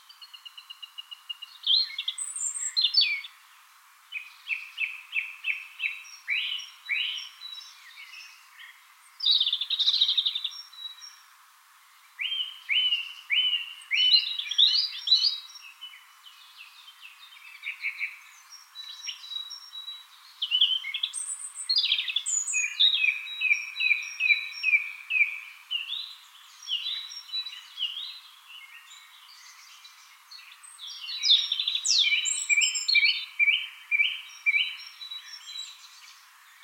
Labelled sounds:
Song Thrush (Turdus philomelos)
- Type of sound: song